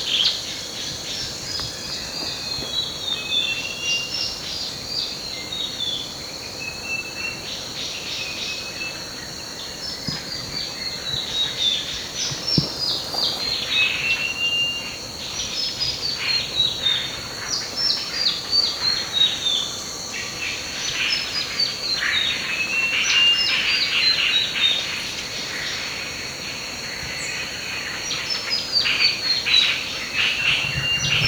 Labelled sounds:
White-breasted Nigrita (Nigrita fusconotus)
- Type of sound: call
- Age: adult
- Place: Kakamega Forest Reserve, Kenya
- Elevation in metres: 1600
- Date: 2023-06-06 08:30